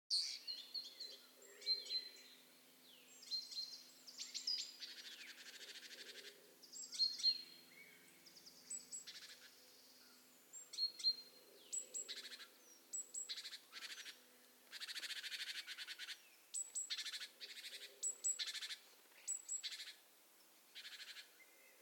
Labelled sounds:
Great Tit (Parus major)
- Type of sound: call, flight call
- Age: adult
- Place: La Porte-du-Der, Haute-Marne, Grand Est, France
- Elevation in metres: 160
- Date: 2021-04-18 10:53
- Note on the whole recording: Filtre passe-haut. Forêt, spécimen se déplaçant en voltigeant sur les jeunes arbres. Temps nuageux